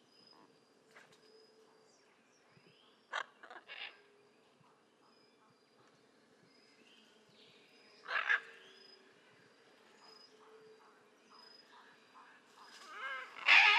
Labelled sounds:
Military Macaw (Ara militaris)
- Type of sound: call